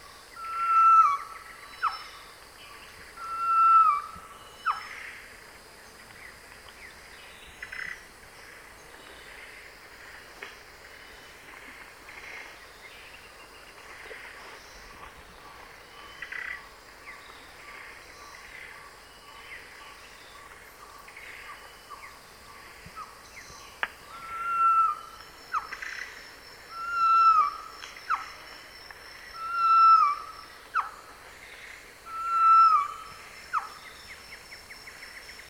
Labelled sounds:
Pavonine Quetzal (Pharomachrus pavoninus)
- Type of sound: song